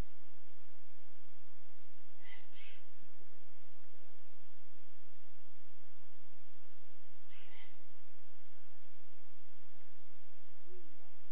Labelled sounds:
Eurasian Eagle-Owl (Bubo bubo)